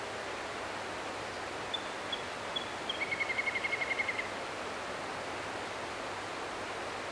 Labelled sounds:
Little Grebe (Tachybaptus ruficollis)
- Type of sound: nocturnal flight call
- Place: Montmorillon, Vienne, Nouvelle-Aquitaine, France
- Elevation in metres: 100
- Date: 2021-04-05 03:15